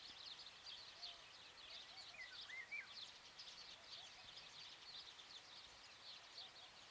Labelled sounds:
Eurasian Golden Oriole (Oriolus oriolus)
- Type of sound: song
- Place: Al Sikak, Al Udayd, Eastern Province, Saudi Arabia
- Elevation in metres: 10
- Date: 2021-04-30 07:00
- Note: Lots of White-eared Bulbul around; never saw which species this one was, but I thought maybe Red-vented; however, listening online and they're not quite the same. Someone from the XC forum suggested Indian Golden Oriole. Turns out there were several Eurasian Golden Orioles in the area. After listening to their songs (subsong?), I think now we've solved the mystery